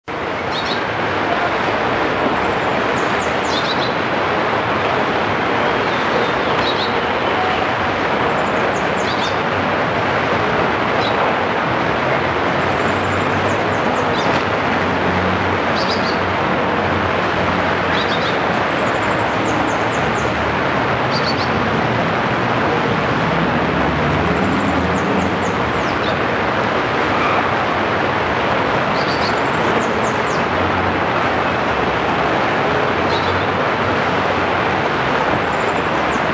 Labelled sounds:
Violaceous Euphonia (Euphonia violacea)
- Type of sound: call
- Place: Tijuca National Park - RJ, Brazil
- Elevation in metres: 60
- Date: 2005-06-11 10:00